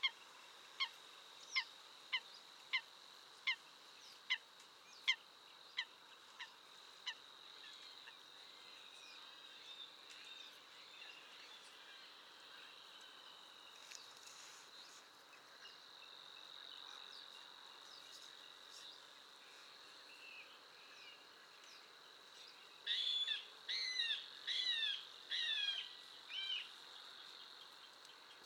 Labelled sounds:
Water Rail (Rallus aquaticus)
- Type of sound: call